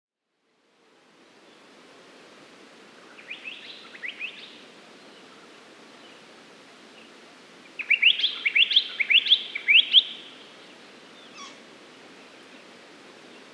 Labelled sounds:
White-plumed Honeyeater (Ptilotula penicillata)
- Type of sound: call, song
- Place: The Pilliga, New South Wales, Australia
- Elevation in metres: 320
- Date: 2020-06-28 11:00